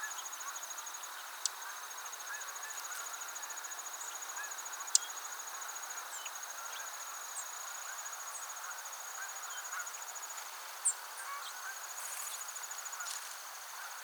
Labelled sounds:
LeConte's Sparrow (Ammospiza leconteii)
- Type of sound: call